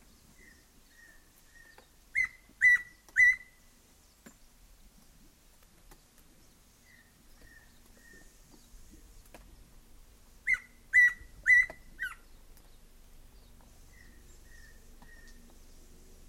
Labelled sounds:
Tawny Antpitta (Grallaria quitensis)
- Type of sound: song